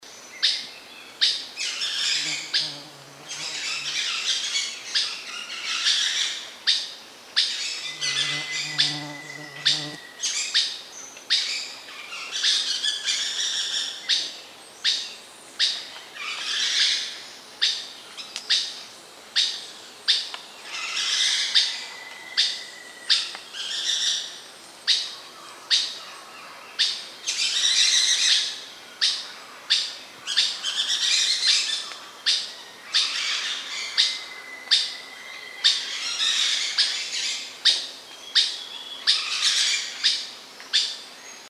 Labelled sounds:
White-eared Parakeet (Pyrrhura leucotis)
- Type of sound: call
- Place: Reserva Natural da Vale do Rio Doce, ES, Brazil
- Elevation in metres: 40
- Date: 2001-01-16 09:00